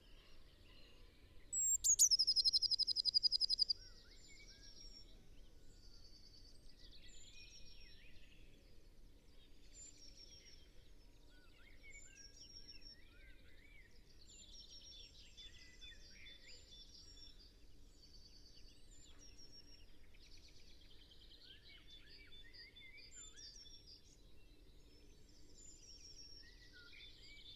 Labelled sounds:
Eurasian Blue Tit (Cyanistes caeruleus)
- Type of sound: call
- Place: Ryedale District (near Helperthorpe), North Yorkshire, England, United Kingdom
- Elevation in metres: 80
- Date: 2017-04-30 05:10